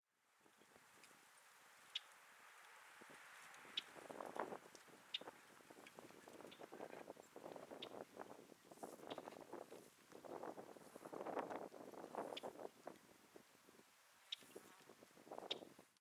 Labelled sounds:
Sulphur-bellied Warbler (Phylloscopus griseolus)
- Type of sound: call
- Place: Zaamin Ultra (near Myk), Zaamin District, Jizzakh Region, Uzbekistan
- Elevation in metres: 2700
- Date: 2021-06-17 15:34